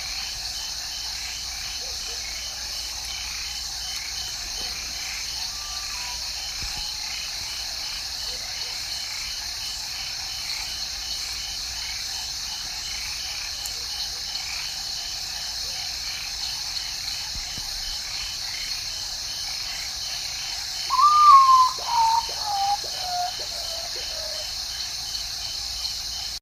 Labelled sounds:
Common Potoo (Nyctibius griseus)
- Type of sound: song